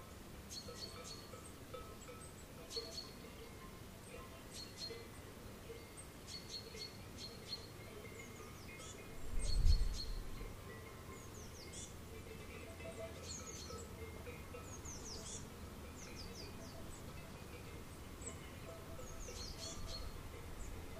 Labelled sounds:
Eurasian Blue Tit (Cyanistes caeruleus)